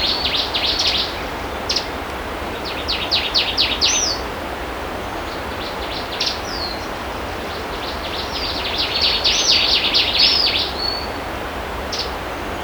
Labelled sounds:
Evergreen Forest Warbler (Bradypterus lopezi)